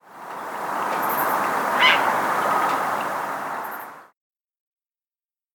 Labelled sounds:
Grey Heron (Ardea cinerea)
- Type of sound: flight call
- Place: Hägendorf, Olten, Solothurn, Switzerland
- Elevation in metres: 500
- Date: 2017-09-19 21:35